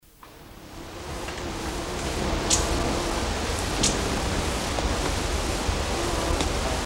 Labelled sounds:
Greenish Puffleg (Haplophaedia aureliae)
- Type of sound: call
- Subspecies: caucensis
- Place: Entre La Romelia y El Planchon (PNN Munchique), Charguayaco, Vereda La Romelia, Mpio El Tambo, Cauca, Colombia
- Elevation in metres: 2300
- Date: 2000-09-27 11:04